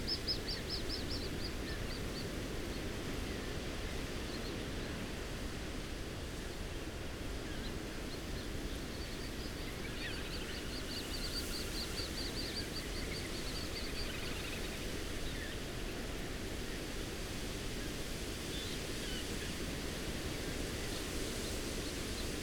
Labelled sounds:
Little Grebe (Tachybaptus ruficollis)